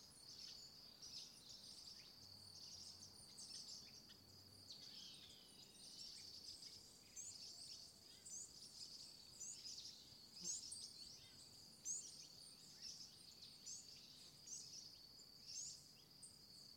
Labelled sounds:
Flame-crested Tanager (Loriotus cristatus)
- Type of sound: call